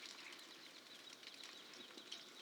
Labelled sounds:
Wallcreeper (Tichodroma muraria)
- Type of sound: begging call
- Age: nestling
- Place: Le Reposoir, Haute-Savoie, Auvergne-Rhône-Alpes, France
- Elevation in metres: 1900
- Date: 2020-06-11 07:00